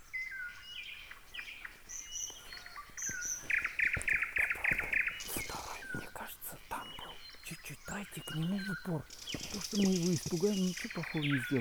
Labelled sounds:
Thrush Nightingale (Luscinia luscinia)
- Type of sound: song